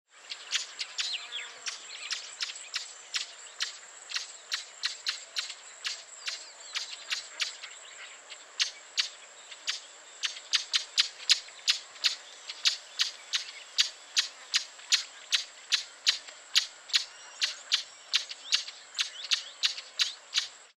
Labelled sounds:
White-browed Sparrow-Weaver (Plocepasser mahali)
- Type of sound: call
- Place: Mutulanganga area, Southern province, Zambia
- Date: 2017-12-05 17:45